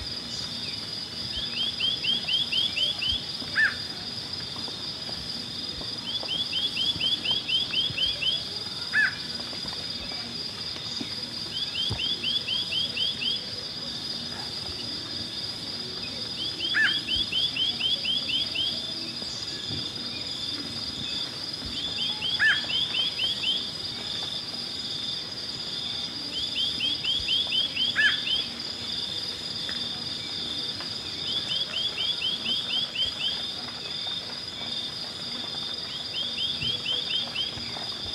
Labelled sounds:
Olivaceous Greenlet (Hylophilus olivaceus)
- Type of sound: song